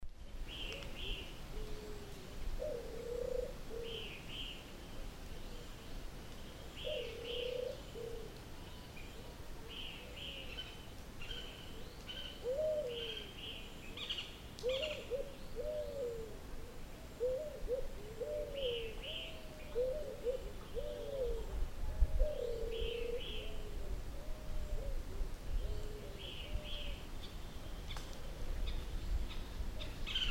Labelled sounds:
White-crowned Pigeon (Patagioenas leucocephala)
- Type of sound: call, song
- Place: Marble Hill Farms, Jose Santos Guardiola, Bay Islands (Roatán), Honduras
- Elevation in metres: 20
- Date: 2014-06-07 06:00